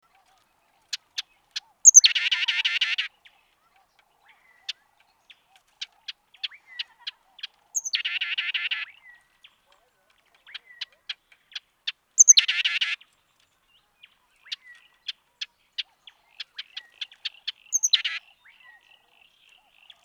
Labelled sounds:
Acacia Tit (Melaniparus thruppi)
- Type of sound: call
- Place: Negele - Filtu Road, 32 km east of Negele, Ethiopia
- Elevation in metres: 1200
- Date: 2015-01-04 10:20